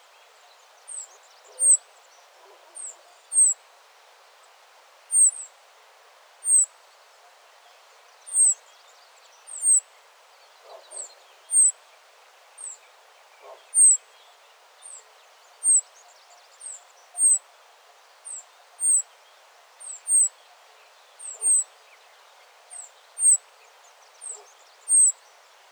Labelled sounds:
Rock Bunting (Emberiza cia)
- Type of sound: alarm call